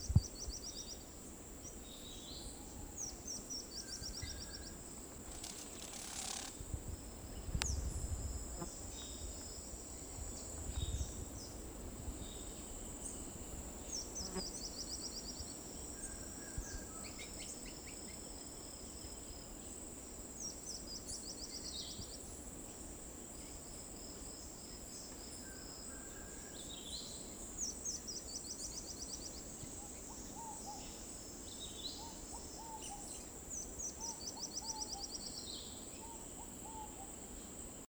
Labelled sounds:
Grey Elaenia (Myiopagis caniceps)
- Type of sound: song